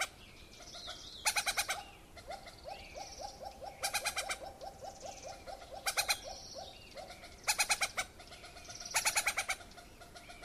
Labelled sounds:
Chestnut-throated Huet-huet (Pteroptochos castaneus)
- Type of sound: call